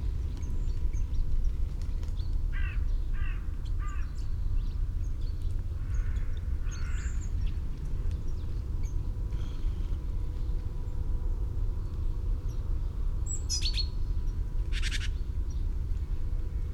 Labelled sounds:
Great Tit (Parus major)
- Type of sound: call